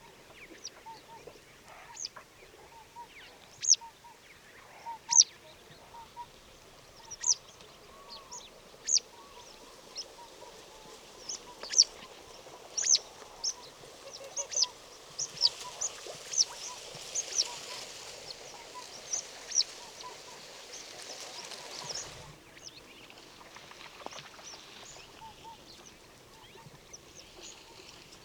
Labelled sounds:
Citrine Wagtail (Motacilla citreola)
- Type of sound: flight call
- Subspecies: citreola
- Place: Zereg, Khovd, Mongolia
- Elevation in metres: 1100
- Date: 2022-09-04 08:30